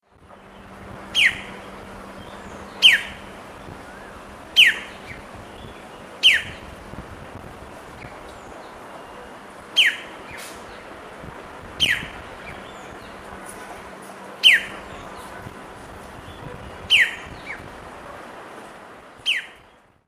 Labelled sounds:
Masked Laughingthrush (Pterorhinus perspicillatus)
- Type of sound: call
- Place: Nanshan Park, Shenzhen, Guangdong Sheng, China
- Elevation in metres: 100
- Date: 2018-03-31 16:00